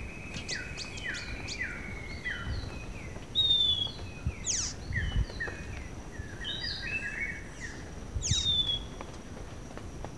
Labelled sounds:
Tawny-faced Gnatwren (Microbates cinereiventris)
- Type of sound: song